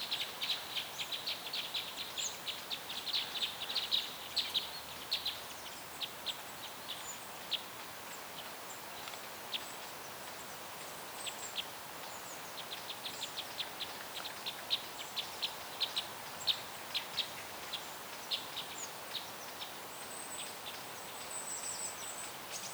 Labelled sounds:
Red Crossbill (Loxia curvirostra)